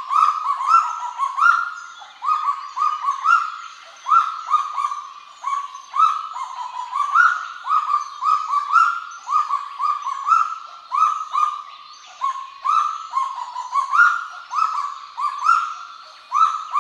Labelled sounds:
Kagu (Rhynochetos jubatus)
- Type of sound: song